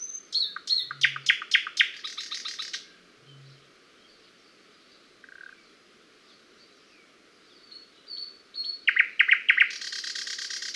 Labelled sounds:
Thrush Nightingale (Luscinia luscinia)
- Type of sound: song